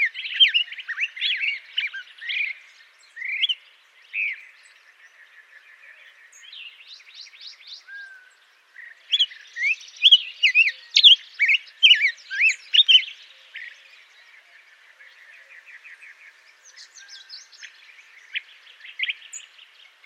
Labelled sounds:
Black-headed Grosbeak (Pheucticus melanocephalus)
- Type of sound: song